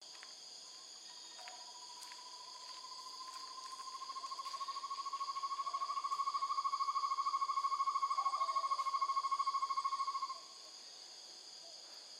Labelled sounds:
Asian Barred Owlet (Glaucidium cuculoides)
- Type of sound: song
- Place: Thailand
- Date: 2023-02-18 20:00